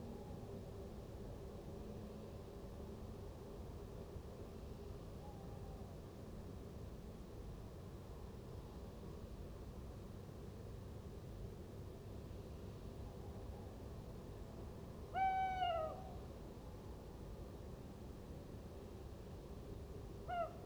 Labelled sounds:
Tawny Owl (Strix aluco)
- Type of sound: song